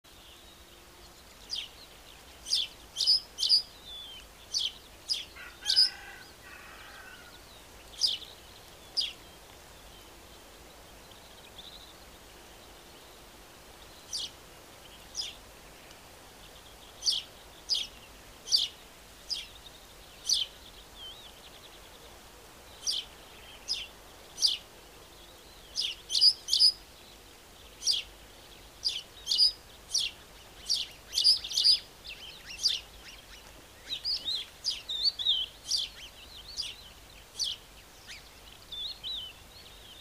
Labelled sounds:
Spanish Sparrow (Passer hispaniolensis)
- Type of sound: call
- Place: la lantejuela, sevilla, andalucía, Spain
- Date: 2016-05-20